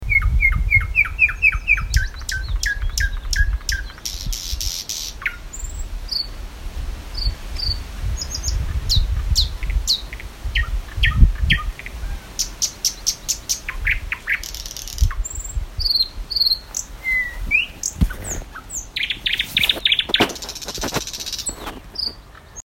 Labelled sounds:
Thrush Nightingale (Luscinia luscinia)
- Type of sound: song
- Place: Oset, Örebro, Sweden
- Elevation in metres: 20
- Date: 2019-05-17 12:00